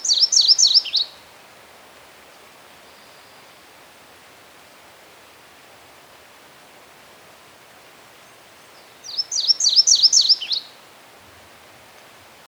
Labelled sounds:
MacGillivray's Warbler (Geothlypis tolmiei)
- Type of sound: song